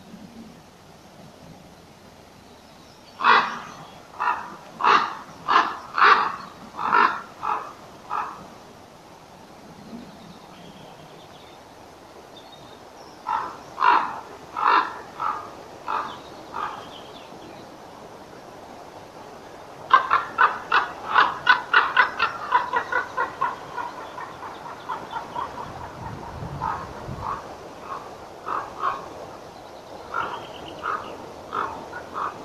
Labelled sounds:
Northern Raven (Corvus corax)
- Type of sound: call